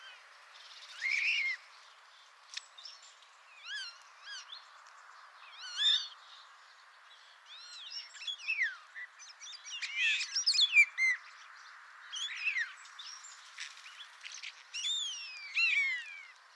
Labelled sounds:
Common Starling (Sturnus vulgaris)
- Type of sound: imitation, song, mimicry/imitation
- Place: Arrondissement de la Roche-sur-Yon (near Beaufou), Vendée, Pays de la Loire, France
- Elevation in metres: 70
- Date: 2021-08-11 07:52